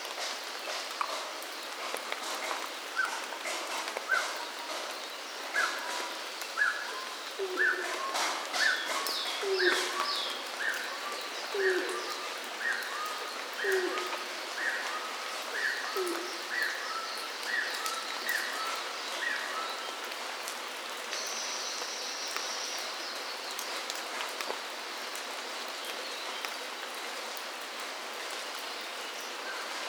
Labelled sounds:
Taiwan Partridge (Arborophila crudigularis)
- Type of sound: call